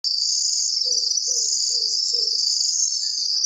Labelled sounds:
Dwarf Bittern (Ixobrychus sturmii)
- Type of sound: call
- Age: adult
- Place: Mpolonjeni, Swaziland
- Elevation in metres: 289
- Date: 2023-02-15 09:30
- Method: in the hand
- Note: This recording was not modified. Three Dwarf Bittern seen in a recently flooded field. Vegetation in and around the flooded area were trees, low shrubs and tangled branches from fallen trees. The Dwarf Bittern were flying and resting on the shrubs, walking among the tangled branches. The bird would land on branch and move to conceal itself. From there it would call, a low, repeated gutteral call